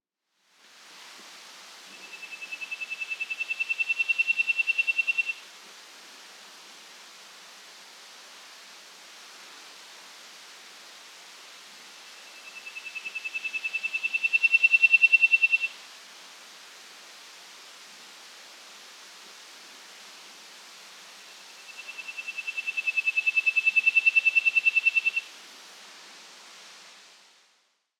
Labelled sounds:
Copperback Quail-thrush (Cinclosoma clarum)
- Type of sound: song
- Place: Mount Gibson Sanctuary, Western Australia, Australia
- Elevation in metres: 340
- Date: 2017-08-02 06:30